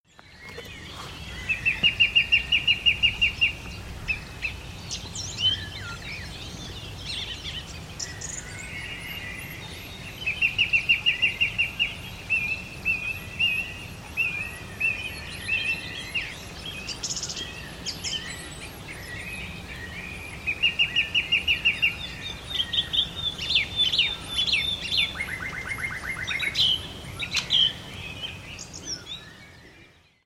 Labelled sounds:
Song Thrush (Turdus philomelos)
- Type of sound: song
- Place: Werkendam, Werkendam, Noord-Brabant, Netherlands
- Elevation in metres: 0
- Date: 2016-05-02 20:30
- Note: My attention was drawn by a singing Nightingale, while this bird was singing along. First part of the call not as distinctive as an normal philomelos. There is an Northern Goshawk breeding within a short range, so maybe a copy of the call?